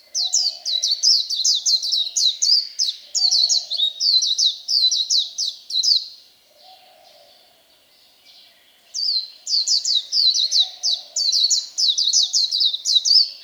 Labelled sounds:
Swinhoe's White-eye (Zosterops simplex)